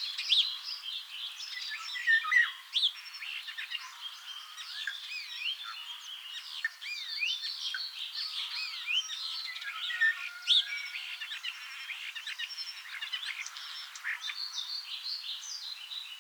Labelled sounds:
Common Starling (Sturnus vulgaris)
- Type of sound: song